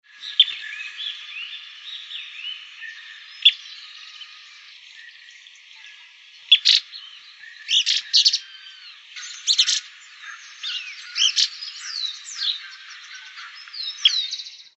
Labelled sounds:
Small-billed Elaenia (Elaenia parvirostris)
- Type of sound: song
- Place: General Lavalle, Buenos Aires, Argentina
- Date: 1998-10-18